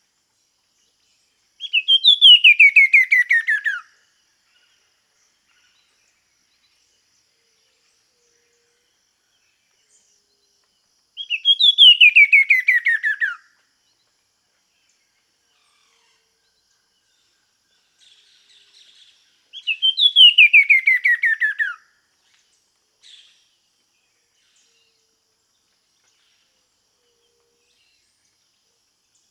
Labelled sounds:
Sumichrast's Wren (Hylorchilus sumichrasti)
- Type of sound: song